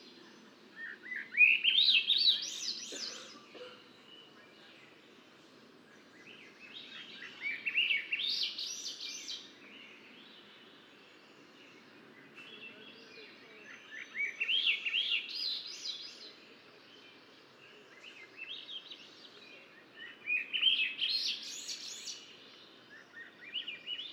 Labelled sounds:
Swainson's Thrush (Catharus ustulatus)
- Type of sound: song
- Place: Campbell Valley Regional Park, British Columbia, Canada
- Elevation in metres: 80
- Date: 2019-06-30 14:00